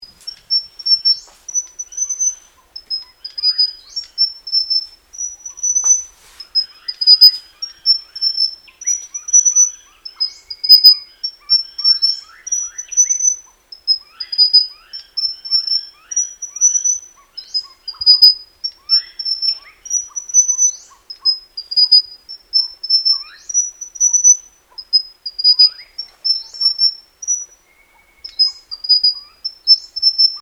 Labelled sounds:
Spotted Elachura (Elachura formosa)
- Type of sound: song
- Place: Bompu, Arunachal Pradesh, India
- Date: 2009-02-18
- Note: Singing from dense bamboo at Bompu Camp, Eagle Nest